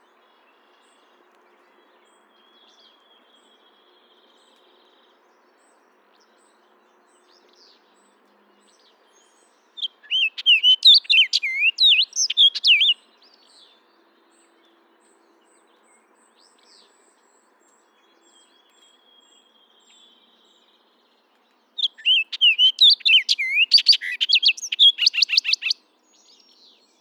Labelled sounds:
Orchard Oriole (Icterus spurius)
- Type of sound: song